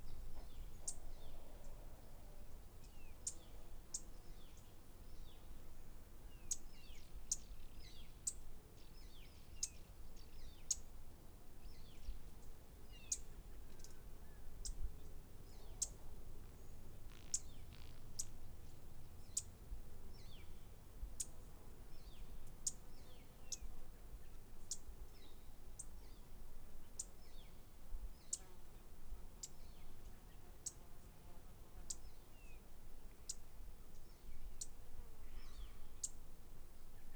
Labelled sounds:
Black-crested Warbler (Myiothlypis nigrocristata)
- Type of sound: call
- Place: sendero comuna Leopoldo Chávez, cerro Ilaló, Ecuador
- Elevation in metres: 2600
- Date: 2023-11-03 08:30
- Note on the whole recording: dense patches or humid shrubland along creeks